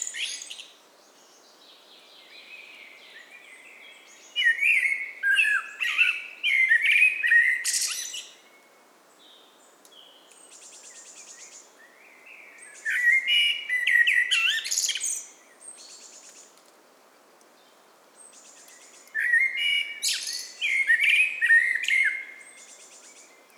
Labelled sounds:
Common Blackbird (Turdus merula)
- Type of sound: song